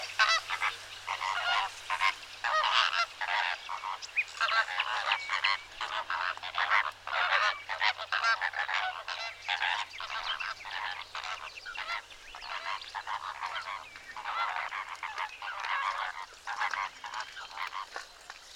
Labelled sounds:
Greater Flamingo (Phoenicopterus roseus)
- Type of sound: flight call
- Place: House of Nature (near Lattes), Hérault, Occitanie, France
- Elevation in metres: 0
- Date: 2019-05-16 09:00
- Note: wildtronics mono amplified TAscam Dr05 A group of 25 at least